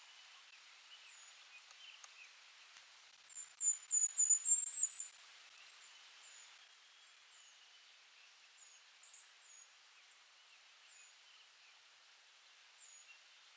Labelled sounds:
Golden-crowned Kinglet (Regulus satrapa)
- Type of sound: song